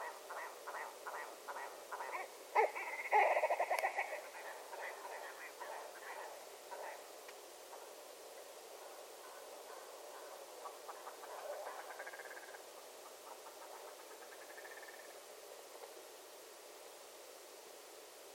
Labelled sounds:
Willow Ptarmigan (Lagopus lagopus)